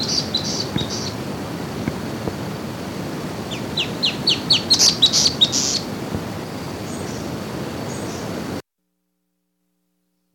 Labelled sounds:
East Andean Antbird (Drymophila caudata)
- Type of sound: song